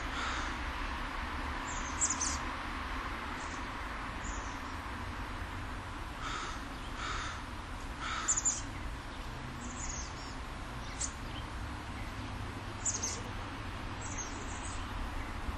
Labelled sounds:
Chestnut-backed Chickadee (Poecile rufescens)
- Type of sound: call